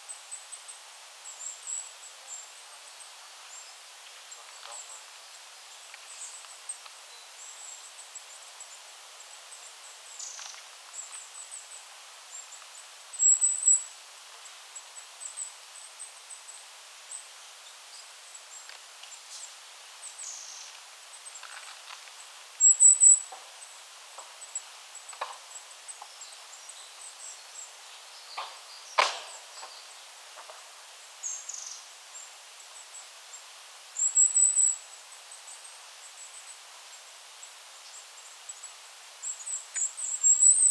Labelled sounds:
Goldcrest (Regulus regulus)